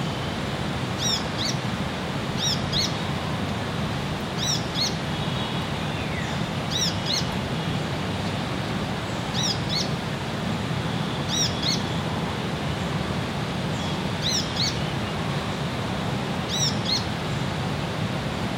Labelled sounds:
Brown-throated Sunbird (Anthreptes malacensis)
- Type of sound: call